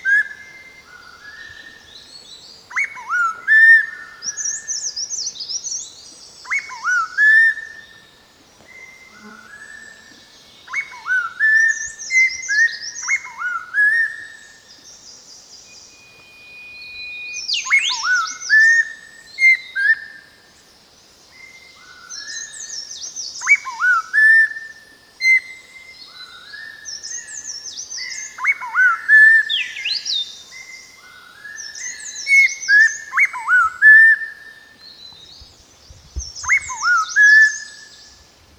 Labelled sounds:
Spotted Laughingthrush (Ianthocincla ocellata)
- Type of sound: song